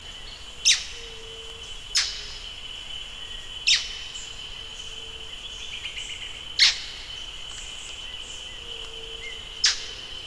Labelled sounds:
Black-headed Saltator (Saltator atriceps)
- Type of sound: call
- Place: Pluma Hidalgo, Oaxaca, Mexico
- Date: 2001-03-14 10:00
- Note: ID certainty 100%. (Archiv. tape 122 side B track 42 seq. A)